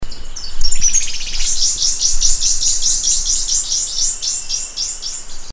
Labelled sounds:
Santa Marta Brushfinch (Atlapetes melanocephalus)
- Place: RNA El Dorado, Sierra de Santa Marta, Magdalena, Colombia
- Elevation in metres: 1900
- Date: 2007-08-25